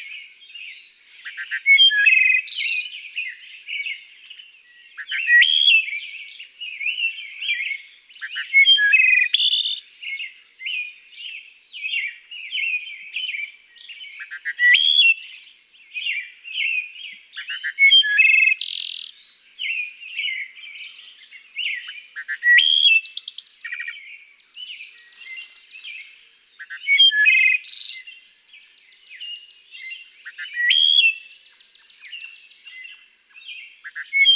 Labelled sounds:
Wood Thrush (Hylocichla mustelina)
- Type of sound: dawn song